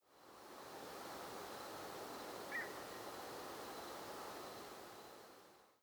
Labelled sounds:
Little Bittern (Ixobrychus minutus)
- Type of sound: nocturnal flight call
- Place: Tarnos, Landes, Nouvelle-Aquitaine, France
- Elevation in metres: 40
- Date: 2021-05-19 03:05